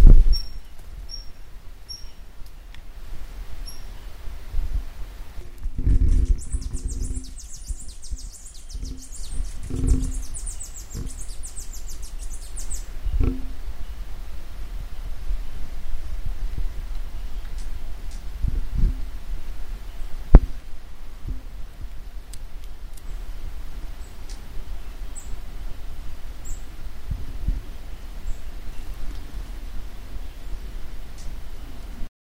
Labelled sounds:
Tyrian Metaltail (Metallura tyrianthina)